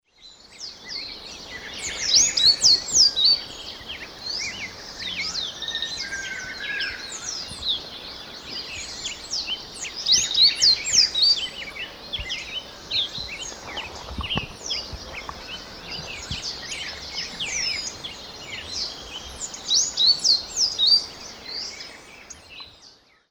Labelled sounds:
White-winged Brushfinch (Atlapetes leucopterus)
- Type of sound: song
- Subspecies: dresseri
- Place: Loja: Sozoranga area, Ecuador
- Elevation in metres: 1700
- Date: 2001-02-22